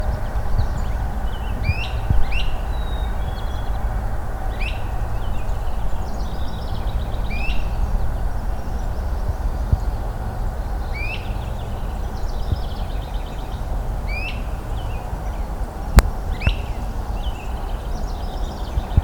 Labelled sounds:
Great Crested Flycatcher (Myiarchus crinitus)
- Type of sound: call
- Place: United States Michigan, St. Clair County, United States
- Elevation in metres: 250
- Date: 2008-06-03